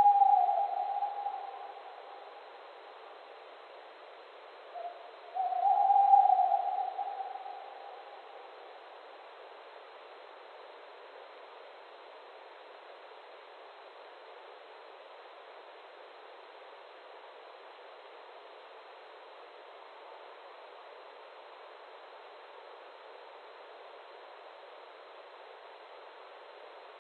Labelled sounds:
Tawny Owl (Strix aluco)
- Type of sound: song